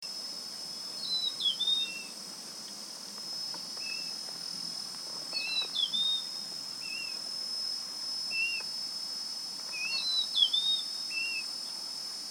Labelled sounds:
Rufous-naped Lark (Mirafra africana)
- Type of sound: song
- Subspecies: transvaalensis
- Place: Benfontijn Gamereserve, Lejweleputswa, Free State, South Africa
- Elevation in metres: 1200
- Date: 2013-01-20